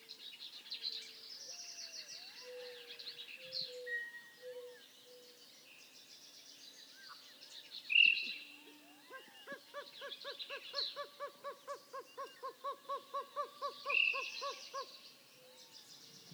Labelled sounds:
Greater Roadrunner (Geococcyx californianus)
- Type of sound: song